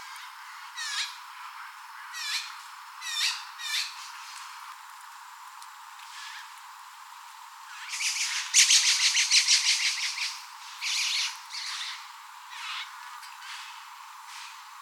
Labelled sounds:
Black-throated Jay (Cyanolyca pumilo)
- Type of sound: call
- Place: Lagos de Montebello, Chiapas, Mexico
- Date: 2006-01-07 10:00
- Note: various call types from a traveling flock